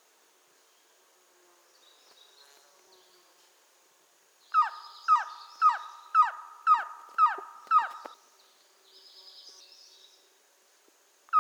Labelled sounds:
Mountain Trogon (Trogon mexicanus)
- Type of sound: song